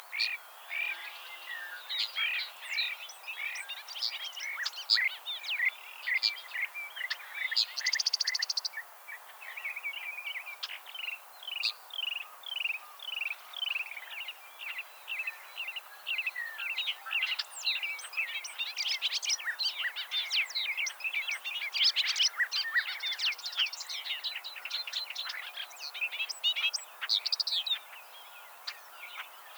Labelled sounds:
Bobolink (Dolichonyx oryzivorus)
- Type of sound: song
- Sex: male
- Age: adult
- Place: Mike Long's Woods Road, Page County, Virginia, United States
- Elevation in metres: 260
- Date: 2003-05-10 12:18